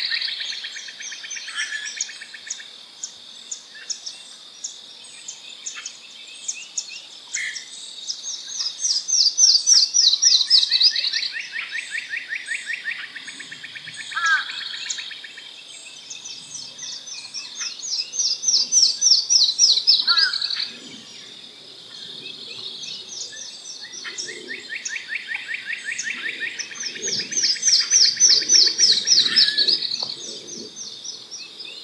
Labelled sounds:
Yellow-throated Warbler (Setophaga dominica)